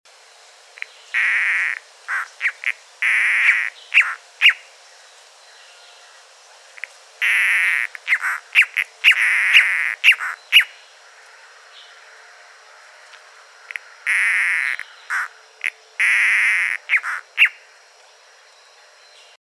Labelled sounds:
Mato Grosso Antbird (Cercomacra melanaria)
- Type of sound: song
- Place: Passo do Lontra, Pantanal de Miranda, MS, Brazil
- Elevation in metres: 90
- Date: 2014-08-21 07:00